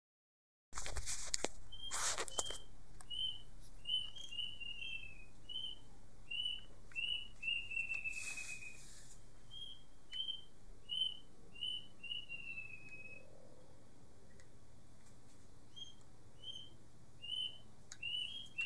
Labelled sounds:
Plaintive Cuckoo (Cacomantis merulinus)
- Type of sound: song
- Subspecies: lanceolatus
- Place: Buahbatu, Bandung, West Java, Indonesia
- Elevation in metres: 700
- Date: 2014-07-20 14:17